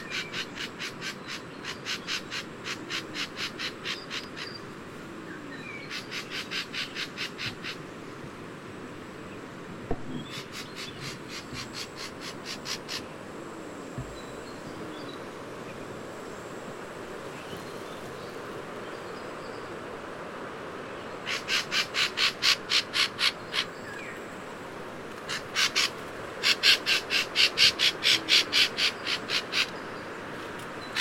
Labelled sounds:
Mangrove Honeyeater (Gavicalis fasciogularis)
- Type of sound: call